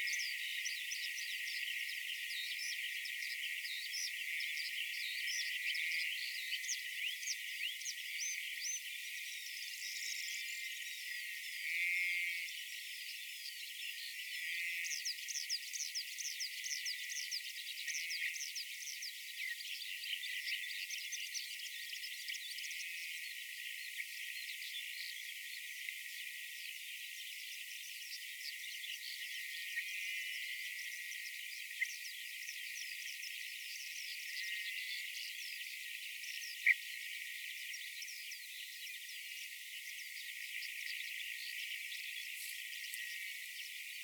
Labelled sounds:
Oriental Skylark (Alauda gulgula)
- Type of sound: song